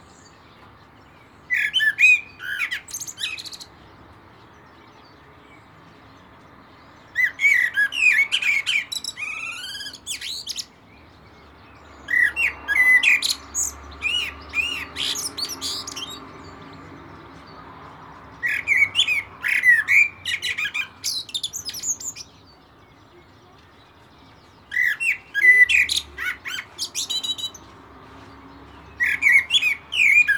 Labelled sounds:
Common Blackbird (Turdus merula)
- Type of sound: song